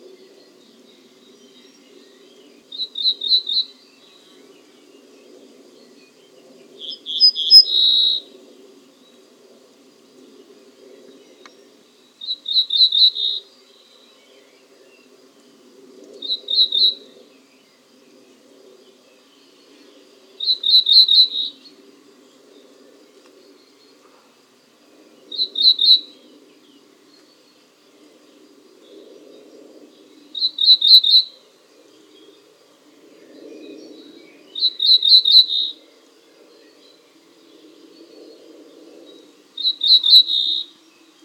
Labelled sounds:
Ortolan Bunting (Emberiza hortulana)
- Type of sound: song